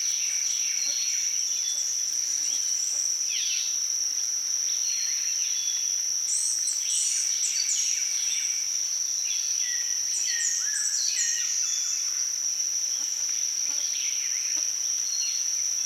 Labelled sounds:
Blue-grey Gnatcatcher (Polioptila caerulea)